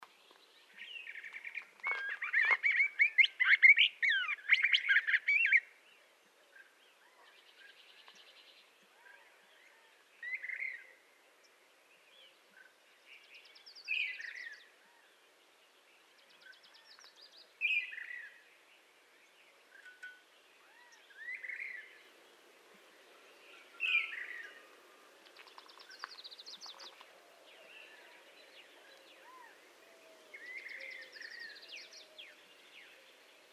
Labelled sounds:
Curve-billed Thrasher (Toxostoma curvirostre)
- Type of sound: song
- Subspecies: celsum
- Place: Portal, Arizona, United States
- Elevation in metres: 1400
- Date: 2015-05-26 04:44